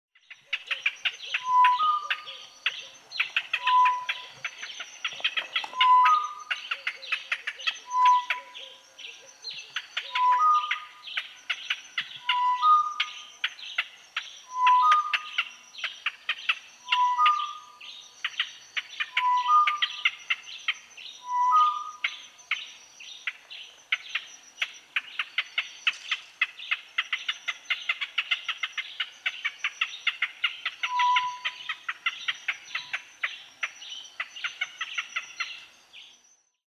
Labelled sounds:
Ethiopian Boubou (Laniarius aethiopicus)
- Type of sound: song
- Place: Gibe gorge area, Ethiopia
- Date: 2015-12-20 7:00